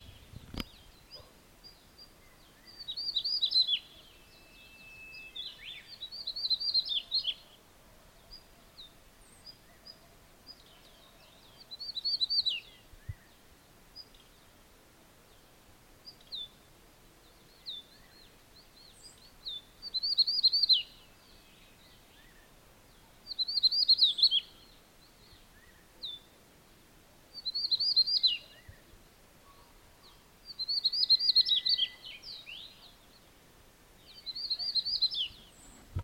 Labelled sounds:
Grey Bush Chat (Saxicola ferreus)
- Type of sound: song
- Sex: male
- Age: adult
- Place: Lava, Darjeeling, West Bengal, India
- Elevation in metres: 2000
- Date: 2020-03-11 06:00